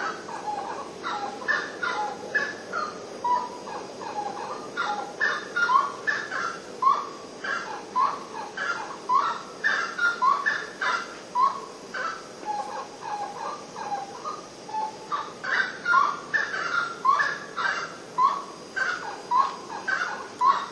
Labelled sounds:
Grey-cowled Wood Rail (Aramides cajaneus)
- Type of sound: song